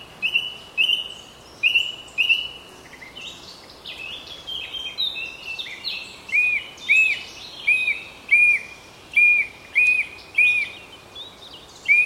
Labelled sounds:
Song Thrush (Turdus philomelos)
- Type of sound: song